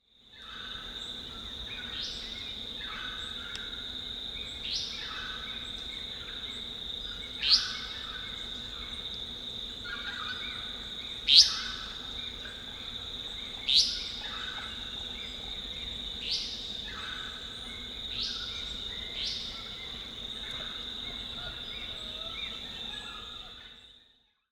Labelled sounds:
Restless Flycatcher (Myiagra inquieta)
- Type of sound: flight call
- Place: Coorongooba campground, Wollemi NP, New South Wales, Australia
- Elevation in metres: 280
- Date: 2019-03-04 09:30